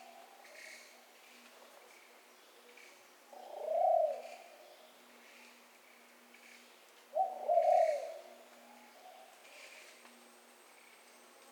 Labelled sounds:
Plumbeous Pigeon (Patagioenas plumbea)